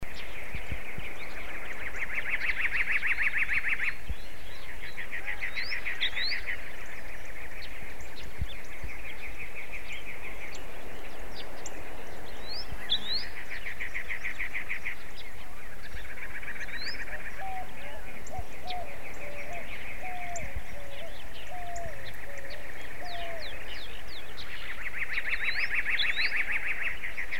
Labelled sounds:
Cactus Wren (Campylorhynchus brunneicapillus)
- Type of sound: song
- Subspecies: affinis
- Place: Punta Arena, Baja Sur, Mexico
- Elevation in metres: 10
- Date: 2007-03-21 06:10